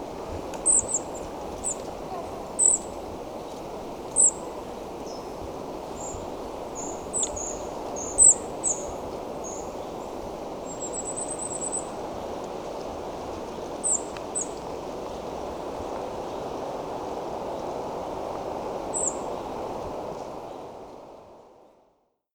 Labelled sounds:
Goldcrest (Regulus regulus)
- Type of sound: call